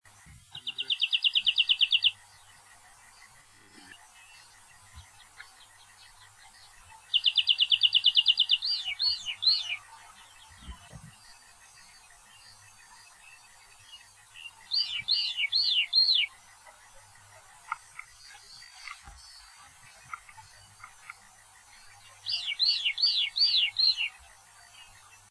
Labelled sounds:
Unicolored Blackbird (Agelasticus cyanopus)
- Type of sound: song
- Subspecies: cyanopus
- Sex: male
- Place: Santo Tomé, Corrientes, Argentina
- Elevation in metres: 60
- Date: 2003-12-01 19:00
- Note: Songs of one young male with only the head black, underparts mostly yellow